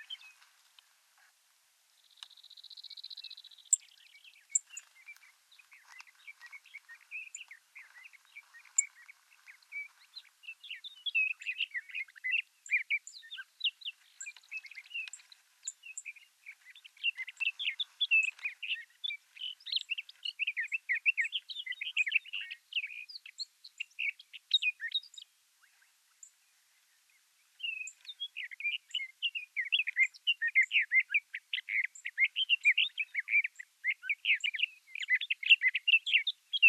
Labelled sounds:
Sage Thrasher (Oreoscoptes montanus)
- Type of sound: song